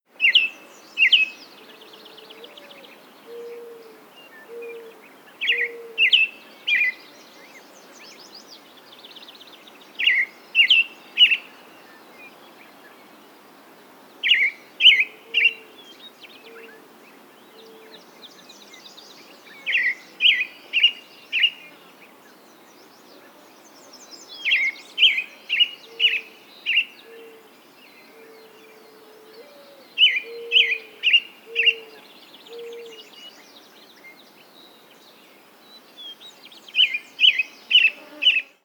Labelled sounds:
American Robin (Turdus migratorius)
- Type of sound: song
- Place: Porcupine Creek, 6 km E of St. Marie, Valley County, Montana, United States
- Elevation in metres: 750
- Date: 2015-06-20